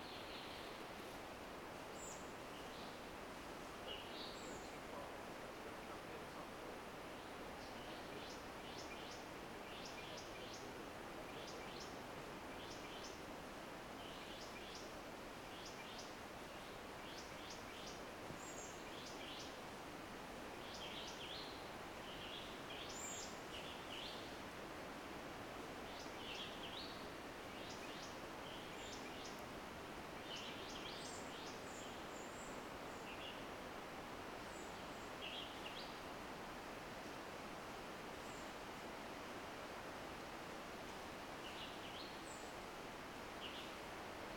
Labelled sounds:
Rusty-winged Starling (Aplonis zelandica)
- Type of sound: call